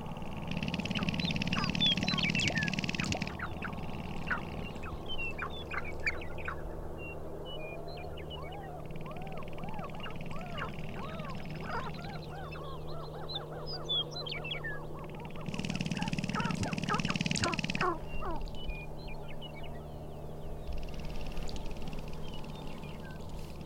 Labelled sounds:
Sharp-tailed Grouse (Tympanuchus phasianellus)